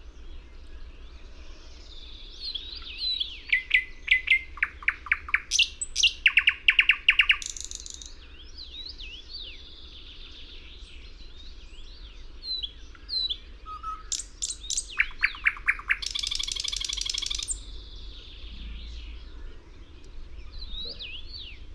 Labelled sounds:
Thrush Nightingale (Luscinia luscinia)
- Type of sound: song